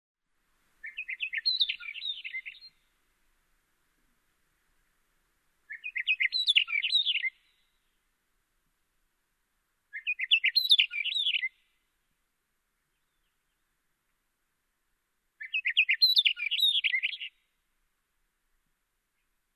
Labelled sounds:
Hume's Wheatear (Oenanthe albonigra)
- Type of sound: song
- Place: Saiq, Ad Dakhiliyah ‍Governorate, Oman
- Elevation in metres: 2300
- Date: 2023-01-19 09:30